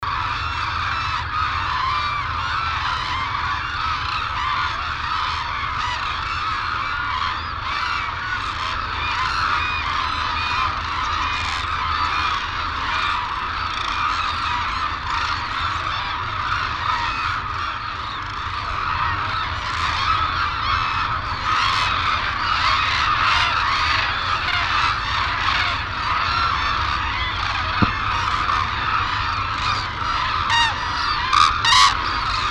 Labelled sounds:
Hooded Crane (Grus monacha)
- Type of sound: call, flight call
- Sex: female, male
- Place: Arasaki, Japan
- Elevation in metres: 0
- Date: 2008-02-20 08:00
- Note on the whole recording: Arasaki Crane Centre soundscape